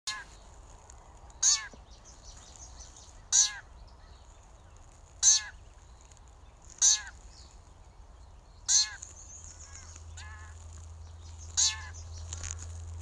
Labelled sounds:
Yellow-breasted Chat (Icteria virens)
- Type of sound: alarm call
- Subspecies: auricollis
- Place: Island Rd, Oliver, Okanagan-Similkameen, British Columbia, Canada
- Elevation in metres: 300
- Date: 2016-06-21 05:00
- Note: Alarm call, roadside linear habitat of 3-5 m high shrubs, multiple adjacent territories in same habitat